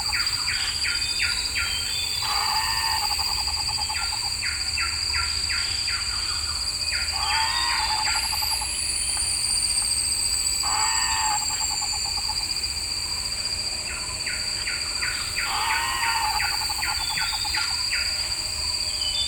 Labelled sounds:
Mountain Peacock-Pheasant (Polyplectron inopinatum)
- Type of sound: call